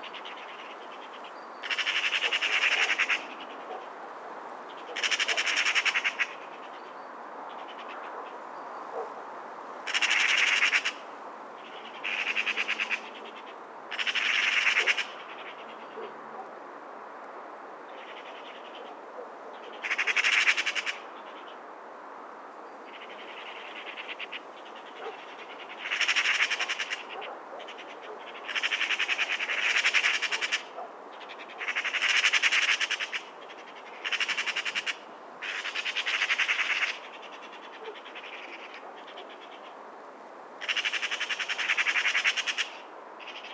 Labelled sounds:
Eurasian Magpie (Pica pica)
- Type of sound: call